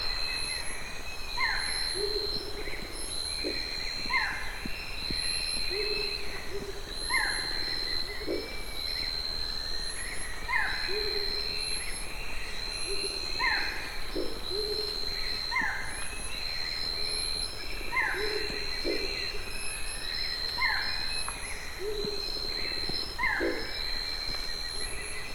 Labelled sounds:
Barred Forest Falcon (Micrastur ruficollis)
- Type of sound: song
- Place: Lower Rio Caura area, Bolivar, Venezuela
- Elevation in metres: 50
- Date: 1997-03-26 05:15
- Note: ID certainty 100%. (Archiv. tape 55 side A track 7 seq. A)